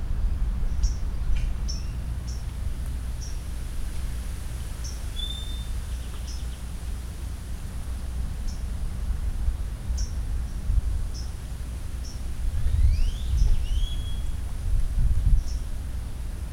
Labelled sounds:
Northern Waterthrush (Parkesia noveboracensis)
- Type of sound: song